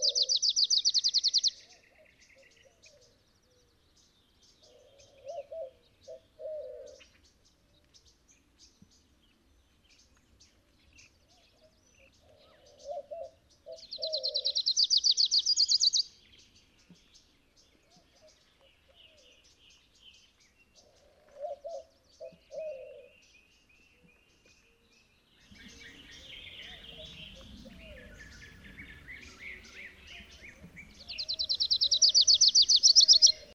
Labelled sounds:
Lucy's Warbler (Leiothlypis luciae)
- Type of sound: song